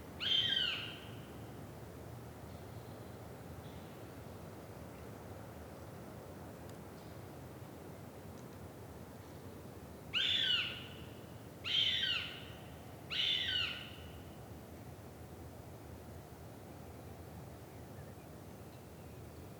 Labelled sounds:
Northern Goshawk (Accipiter gentilis)